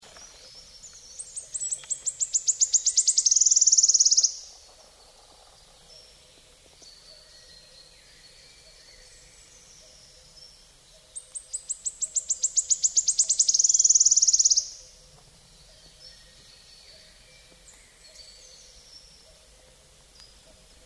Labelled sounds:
Wood Warbler (Phylloscopus sibilatrix)
- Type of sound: song
- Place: Vouillé, Vienne, Poitou-Charentes, France
- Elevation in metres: 160
- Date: 2015-04-18 07:30
- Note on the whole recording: Mixed forest (here beach grove). Males are just arrived (for 2 days) and sing alternately their 2 songs (piping-song and trill-song). A single singer on this recording